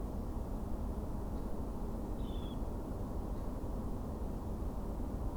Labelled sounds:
Dunlin (Calidris alpina)
- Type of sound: nocturnal flight call
- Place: Great Britain (near Huddersfield), West Yorkshire, England, United Kingdom
- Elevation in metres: 150
- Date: 2023-11-12 03:12